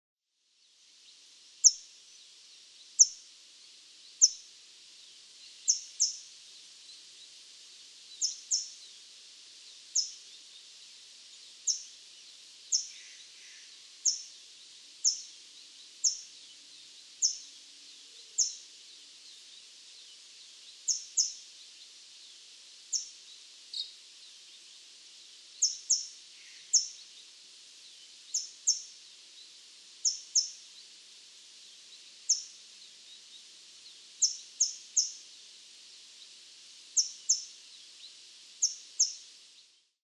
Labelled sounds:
Temminck's Sunbird (Aethopyga temminckii)
- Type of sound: song
- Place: Mount Kinabalu lower slopes, Sabah, Borneo, Malaysia
- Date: 2017-02-04 13:00